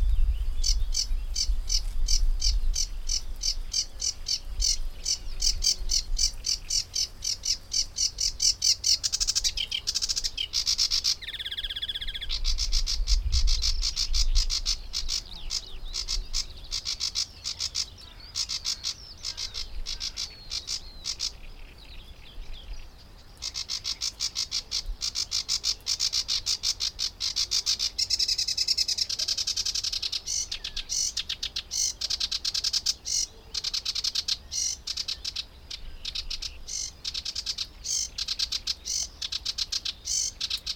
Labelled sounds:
Sedge Warbler (Acrocephalus schoenobaenus)
- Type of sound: song